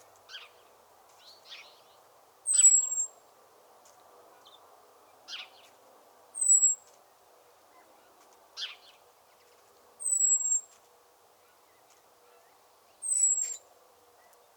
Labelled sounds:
Common Blackbird (Turdus merula)